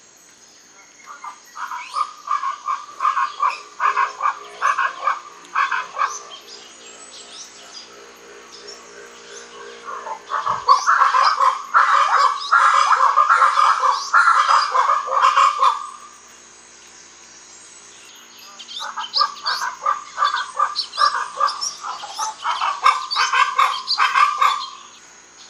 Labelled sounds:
Little Chachalaca (Ortalis motmot)
- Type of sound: song
- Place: Presidente Figueiredo, Amazonas, Brazil
- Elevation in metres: 70
- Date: 2019-08-02 6:51